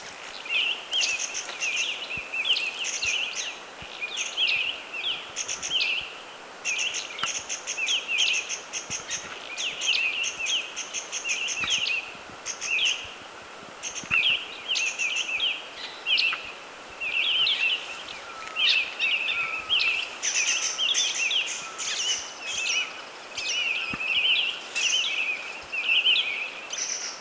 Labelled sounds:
Brown Bullfinch (Pyrrhula nipalensis)
- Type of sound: song
- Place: Lama Camp, India
- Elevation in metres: 2300
- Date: 2017-03-01 14:00